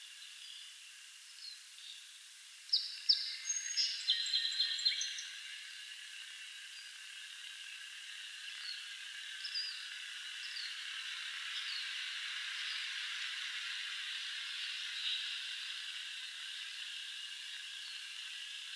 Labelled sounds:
Song Sparrow (Melospiza melodia)
- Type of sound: song